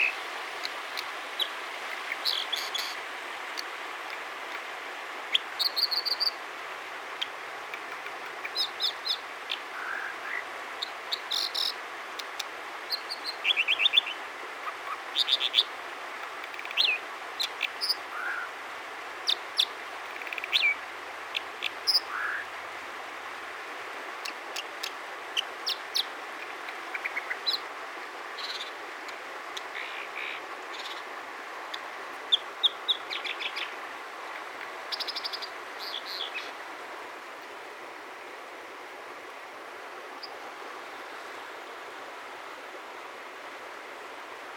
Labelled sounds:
American Dipper (Cinclus mexicanus)